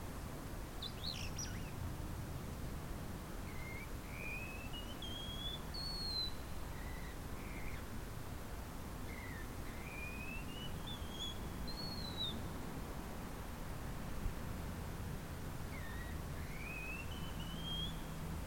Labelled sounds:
Wallcreeper (Tichodroma muraria)
- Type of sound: song
- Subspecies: muraria
- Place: Bunker (near Üröm), Budapest, Budapest, Hungary
- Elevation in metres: 220
- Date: 2015-12-02 09:05
- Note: No modification. A Wallcreper was singing in an abandoned quarry, while searching for food on the rocks